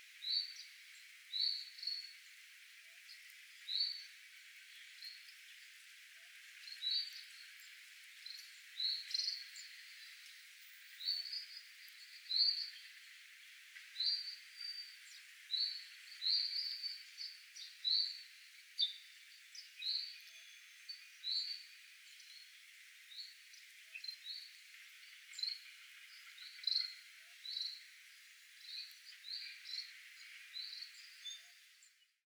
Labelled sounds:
White-rumped Munia (Lonchura striata)